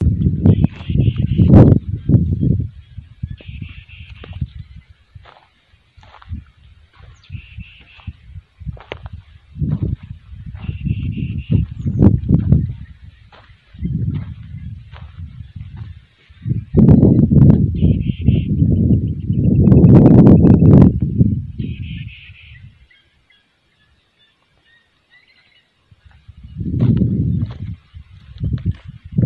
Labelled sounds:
Acacia Tit (Melaniparus thruppi)
- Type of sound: call
- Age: adult
- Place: Road past Amboseli sopa lodge, Amboseli Np, Kenya
- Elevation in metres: 1300
- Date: 2020-11-06 9:21